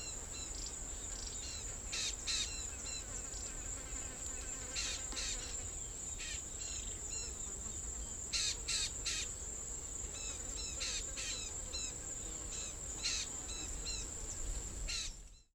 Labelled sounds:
Rattling Cisticola (Cisticola chiniana)
- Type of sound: call